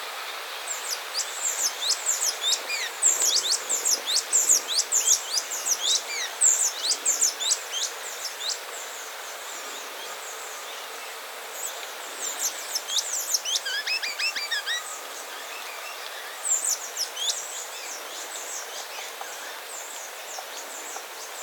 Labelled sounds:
Cinnamon-throated Hermit (Phaethornis nattereri)
- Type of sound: song, subsong
- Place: San Joaquin (near Puerto Ustarez), Mamore, Departamento del Beni, Bolivia
- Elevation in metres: 140
- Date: 2021-08-13 10:26
- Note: In total about 20 birds were in dense bamboo thicket calling and singing